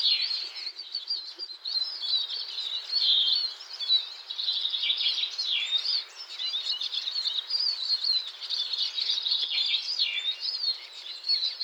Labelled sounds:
Eurasian Siskin (Spinus spinus)